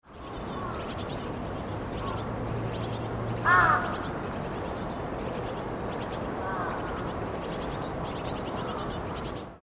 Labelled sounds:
Japanese Tit (Parus minor)
- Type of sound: begging call, call
- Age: juvenile
- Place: Yuzhno-Sakhalinsk, Gorod Yuzhno-Sakhalinsk, Sakhalin Oblast, Russian Federation
- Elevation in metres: 140
- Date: 2013-07-12 10:00